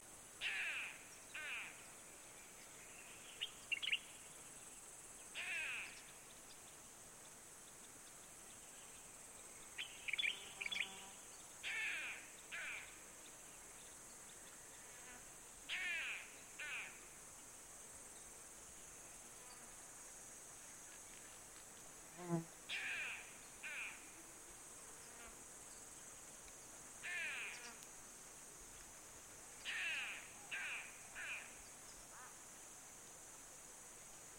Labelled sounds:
Blue-bellied Roller (Coracias cyanogaster)
- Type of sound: call
- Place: Station scientifique de Lamto, Ivory Coast
- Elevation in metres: 80
- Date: 2017-02-12 10:30